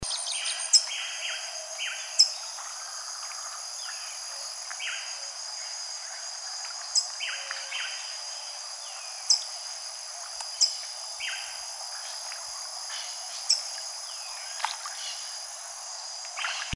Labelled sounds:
Masked Crimson Tanager (Ramphocelus nigrogularis)
- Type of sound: call
- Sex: male
- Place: Iranduba, AM, Brazil
- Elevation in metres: 20
- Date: 2012-06-07 09:30